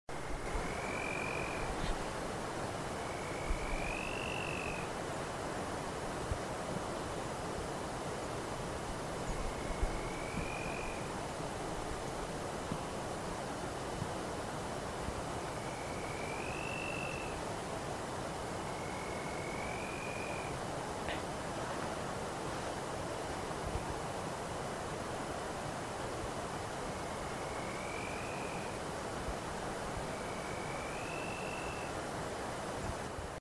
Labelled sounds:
Stripe-headed Antpitta (Grallaria andicolus)
- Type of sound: song
- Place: Abra Malaga (polilepys forest), Peru
- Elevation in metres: 3500
- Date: 2011-11-13 08:00